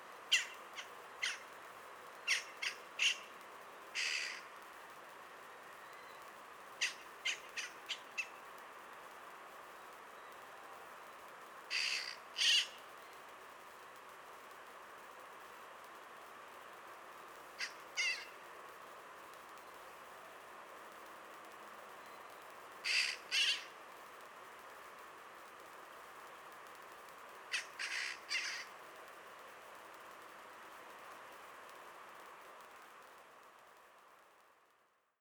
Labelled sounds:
Western Jackdaw (Coloeus monedula)
- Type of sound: call